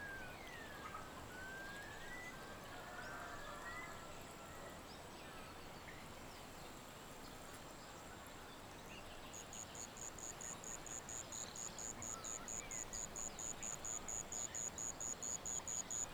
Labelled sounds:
Reed Cricket (Natula averni)
- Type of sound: calling song